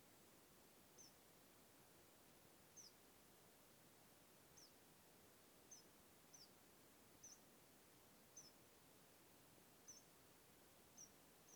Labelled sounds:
Yellow-browed Warbler (Phylloscopus inornatus)
- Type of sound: call